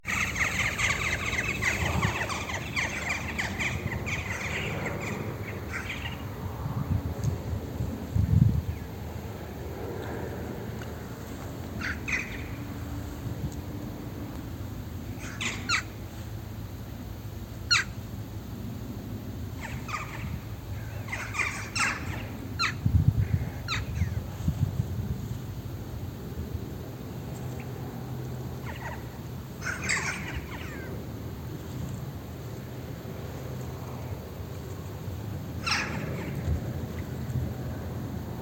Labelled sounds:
Western Jackdaw (Coloeus monedula)
- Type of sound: call, flight call, song
- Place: Soto del Real - Reserva de la biosfera Cuencas altas de los ríos Manzanares, Lozoya y Guadarrama, Spain
- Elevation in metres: 900
- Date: 2020-02-07 12:24
- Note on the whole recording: Grabado bajo un puente, en amplias praderas de pastos con poco matorral. Grabación amplificada